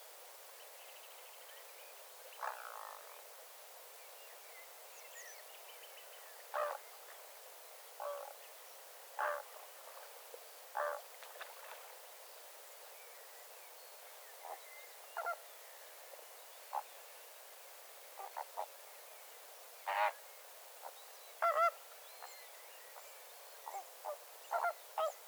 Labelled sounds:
Greater Flamingo (Phoenicopterus roseus)